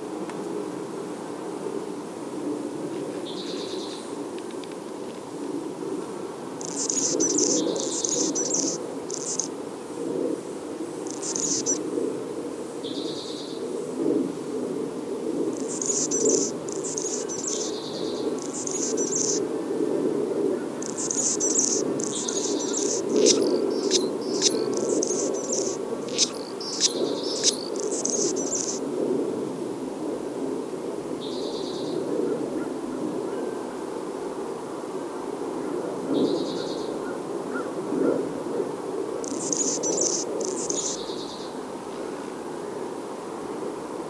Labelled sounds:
Anna's Hummingbird (Calypte anna)
- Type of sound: song